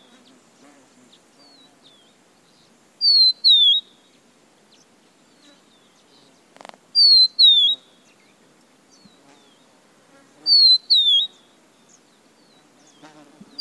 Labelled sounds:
Rufous-naped Lark (Mirafra africana)
- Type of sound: call